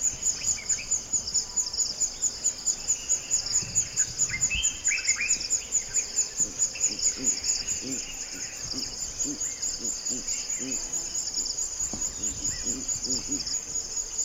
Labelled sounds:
Dark-capped Bulbul (Pycnonotus tricolor)